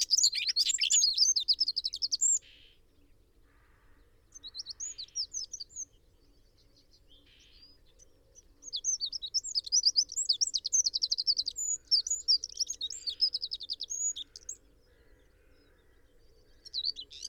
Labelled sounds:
Common Whitethroat (Curruca communis)
- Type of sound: song